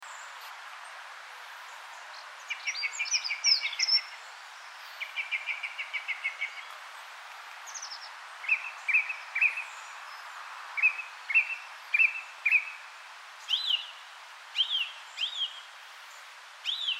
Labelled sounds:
Song Thrush (Turdus philomelos)
- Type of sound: song
- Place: Wilhelmshaven, Niedersachsen, Germany
- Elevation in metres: 10
- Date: 2015-03-15 18:09